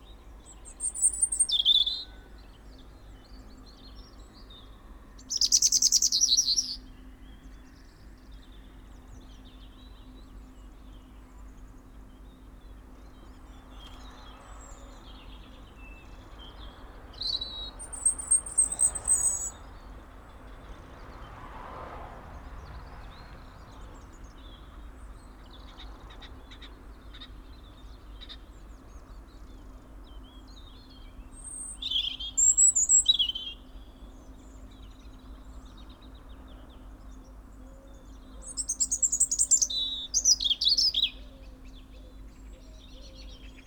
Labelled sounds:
European Robin (Erithacus rubecula)
- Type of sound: song